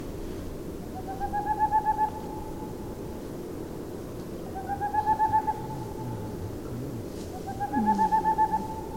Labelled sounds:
Boreal Owl (Aegolius funereus)
- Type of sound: song
- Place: Halleberg, Västergötland, Sweden
- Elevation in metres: 140
- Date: 2019-04-03 20:30